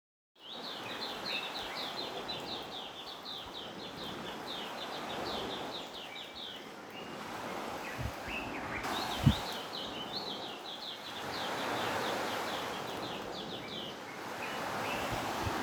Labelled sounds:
Green White-eye (Zosterops stuhlmanni)
- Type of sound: song
- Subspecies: stuhlmanni
- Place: Rubondo island NP, Tanzania
- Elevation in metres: 1117
- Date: 2019-10-09 07:34